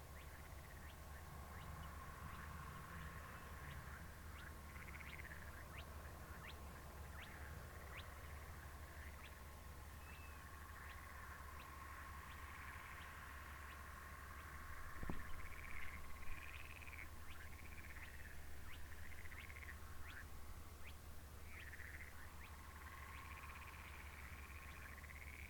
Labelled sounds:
Spotted Crake (Porzana porzana)
- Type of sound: song